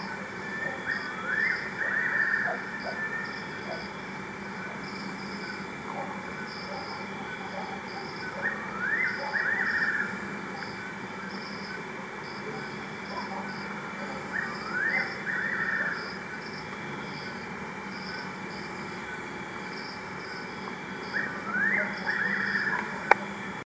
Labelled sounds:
Fiery-necked Nightjar (Caprimulgus pectoralis)